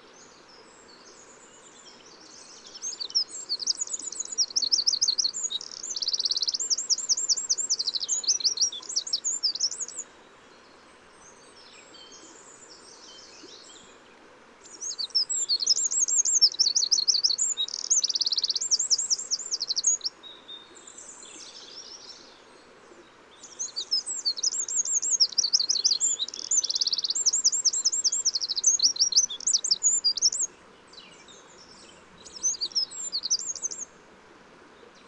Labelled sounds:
Eurasian Wren (Troglodytes troglodytes)
- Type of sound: song